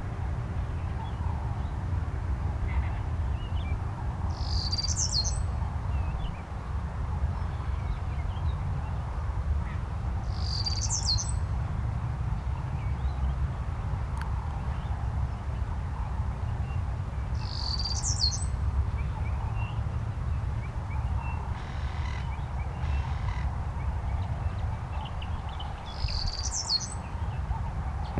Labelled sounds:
Cinnamon-breasted Bunting (Emberiza tahapisi)
- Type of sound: call